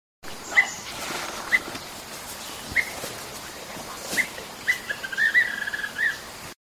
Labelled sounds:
Grey-headed Piprites (Piprites griseiceps)
- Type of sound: song
- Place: Valle Waraská, Honduras
- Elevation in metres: 600
- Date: 2019-03-28 10:30